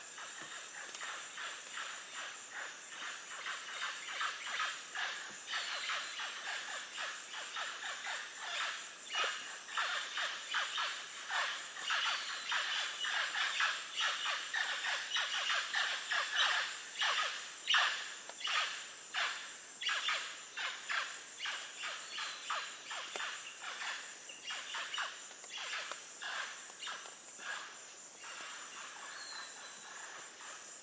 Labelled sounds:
Blue-headed Parrot (Pionus menstruus)
- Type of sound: flight call, song
- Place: Floresta Estadual do Antimary - Sena Madureira, Acre, Brazil
- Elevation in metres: 200
- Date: 2017-03-17 09:30
- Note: Registro feito na Reserva Estadual do Antimary, Acre